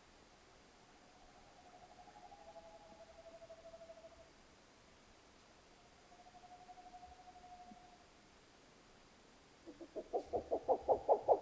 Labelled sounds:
Mottled Owl (Strix virgata)